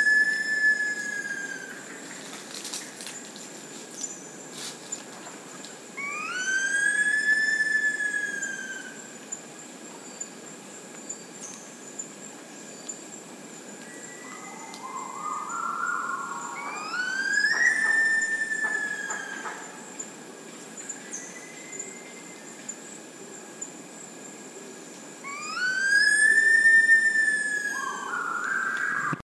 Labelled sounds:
Philippine Megapode (Megapodius cumingii)
- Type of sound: song